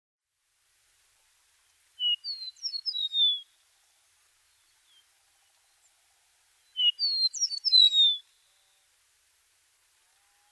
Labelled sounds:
Eastern Meadowlark (Sturnella magna)
- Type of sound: call, song
- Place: Tallgrass Prairie Preserve, Pawhuska, Oklahoma, United States
- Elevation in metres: 300
- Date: 2013-01-26 09:36